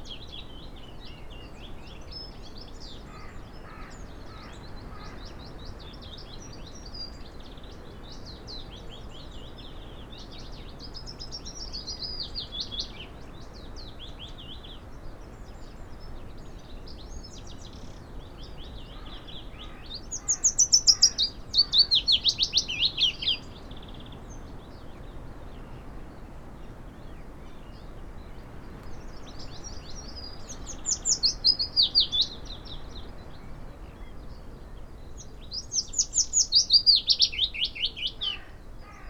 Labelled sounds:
Willow Warbler (Phylloscopus trochilus)
- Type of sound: song